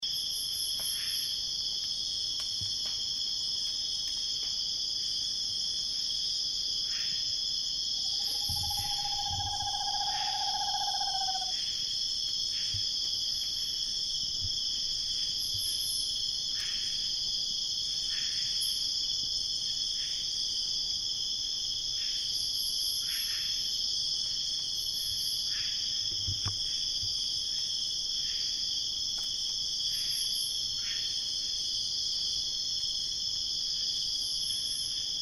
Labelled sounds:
Foothill Screech Owl (Megascops roraimae)
- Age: adult
- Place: Capital Bruzual, Bruzual, Yaracuy, Venezuela
- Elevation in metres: 1000
- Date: 2020-09-13 20:00